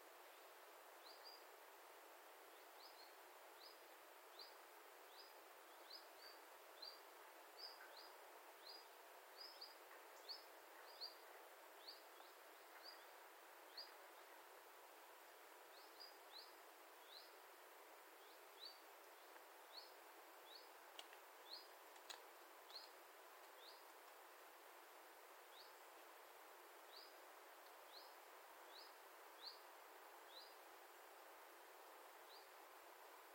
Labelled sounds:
Common Chiffchaff (Phylloscopus collybita)
- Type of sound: call